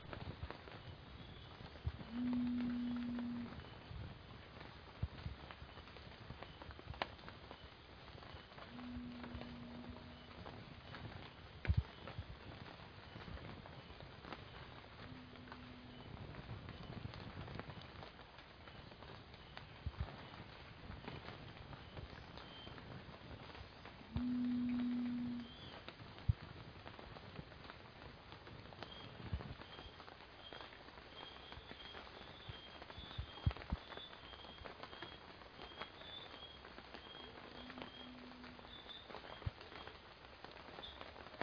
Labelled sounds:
Long-wattled Umbrellabird (Cephalopterus penduliger)
- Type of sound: call
- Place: Esmeraldas: Reserva Jatun Sacha de Bilsa, Ecuador
- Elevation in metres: 550
- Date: 2009-10-02 6:06
- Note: A lake with about 10 males active for about 90 min since dawn